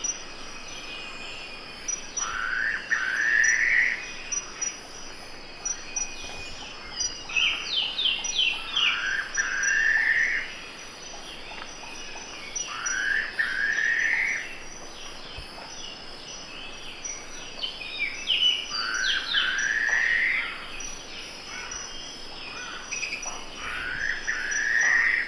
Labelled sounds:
Black-faced Pitta (Pitta anerythra)
- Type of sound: song